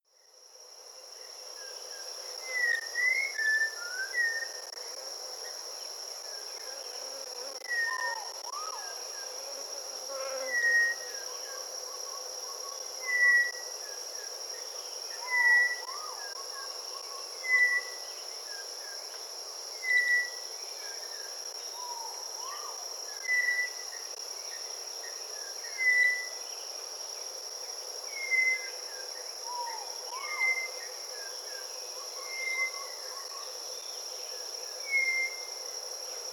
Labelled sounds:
Rufous-tailed Shama (Copsychus pyrropygus)
- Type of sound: song
- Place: Sarawak; Sri Aman Division, Batang Ai National Park, Lubang Baya field station, Malaysia
- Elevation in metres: 150
- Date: 2017-10-03 07:40
- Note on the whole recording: ridgeline in primary forest Field Number: SWK2017 JRS 99